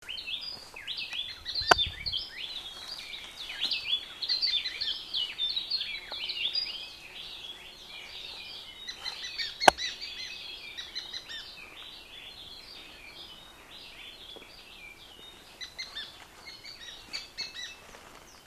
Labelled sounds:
Hermit Wood Wren (Henicorhina anachoreta)
- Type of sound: song
- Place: above RNA El Dorado, Sierra de Santa Marta, Magdalena, Colombia
- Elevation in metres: 2550
- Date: 2010-02-08 10:00
- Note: a likely future split - there are two subspecies of this taxon in the Santa Marta mountains in this area